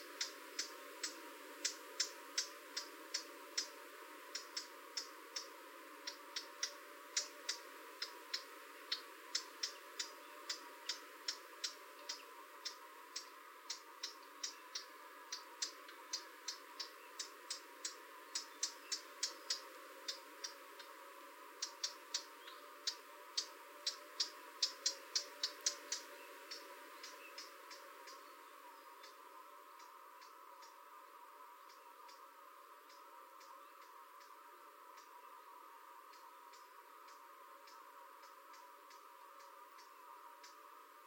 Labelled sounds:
Eurasian Blackcap (Sylvia atricapilla)